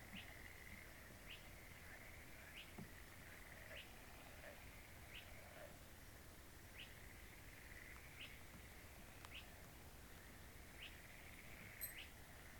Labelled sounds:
Spotted Crake (Porzana porzana)
- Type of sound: song